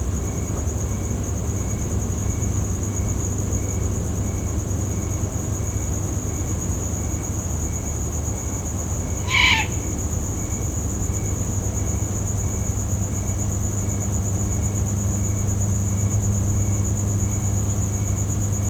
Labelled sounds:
Great Horned Owl (Bubo virginianus)
- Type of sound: call
- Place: San Diego, San Diego County, California, United States
- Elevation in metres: 110
- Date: 2023-07-20 22:00
- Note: Perched on telephone wire. Usually it gives ordinary hoots, but for a few evenings in a row it has been giving this scream call. Visually confirmed to be GHOW and not a Barn Owl. It sits for a long time and gives widely spaced calls. No other individual seen or heard